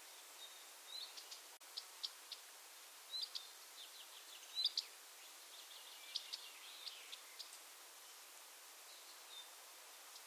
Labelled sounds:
Common Redstart (Phoenicurus phoenicurus)
- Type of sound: call